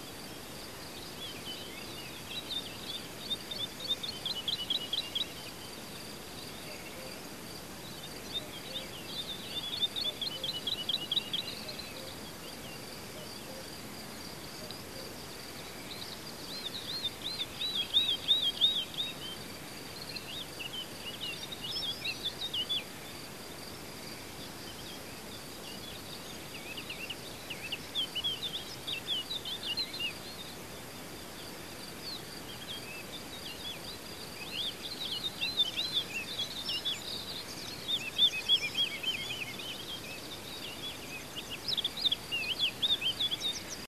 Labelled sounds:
Woodlark (Lullula arborea)
- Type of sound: song